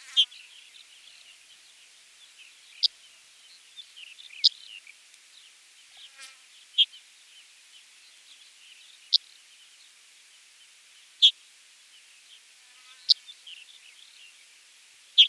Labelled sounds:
Red-headed Bunting (Emberiza bruniceps)
- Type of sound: call